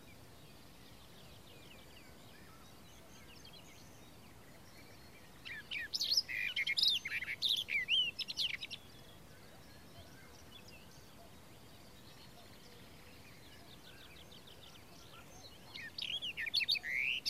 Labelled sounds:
Barred Warbler (Curruca nisoria)
- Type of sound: song